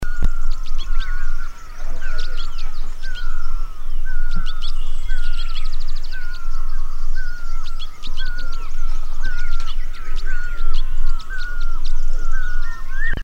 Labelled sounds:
Red Crossbill (Loxia curvirostra)
- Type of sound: call
- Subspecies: himalayensis
- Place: Eaglenest Wildlife Sanctuary, Arunachal Pradesh, India
- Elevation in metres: 2100
- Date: 2011-04-23 08:30
- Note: group of immature birds on a high wire